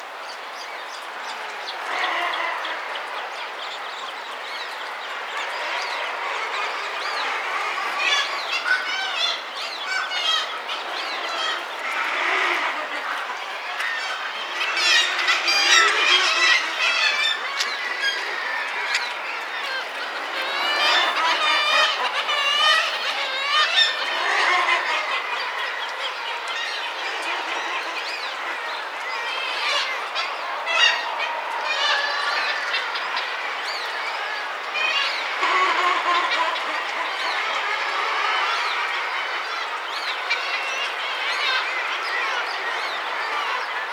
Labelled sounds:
Thick-billed Murre (Uria lomvia)
- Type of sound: alarm call, call, song
- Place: Westfjords Region, Iceland
- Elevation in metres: 140
- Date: 2018-07-19 19:30